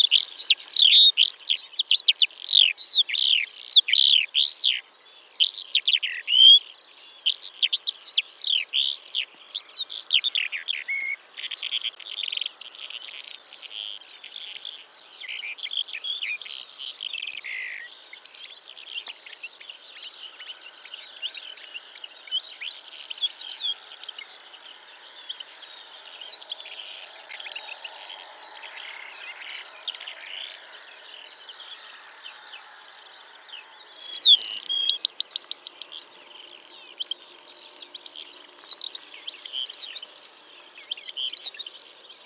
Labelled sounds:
Calandra Lark (Melanocorypha calandra)